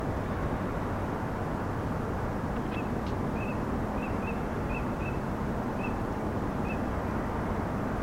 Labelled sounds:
Eurasian Teal (Anas crecca)
- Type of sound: nocturnal flight call
- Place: Mouroux, Seine-et-Marne, Île-de-France, France
- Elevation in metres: 140
- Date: 2022-03-21 23:00